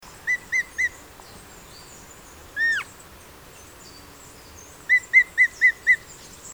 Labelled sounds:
Smoky Bush Tyrant (Myiotheretes fumigatus)
- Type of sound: call
- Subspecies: fumigatus
- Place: Yanacocha reserve, Pichincha, Ecuador
- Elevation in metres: 3300
- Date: 2010-07-18 09:00